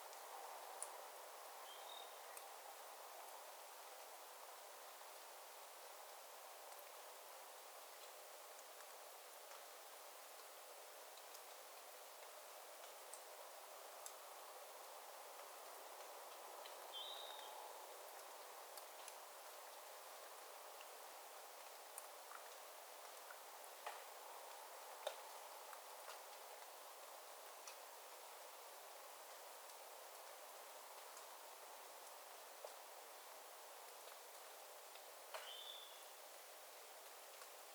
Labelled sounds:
Water Rail (Rallus aquaticus)
- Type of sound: nocturnal flight call
- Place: Bennebroek, Bloemendaal, Noord-Holland, Netherlands
- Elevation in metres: 0
- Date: 2024-03-12 1:30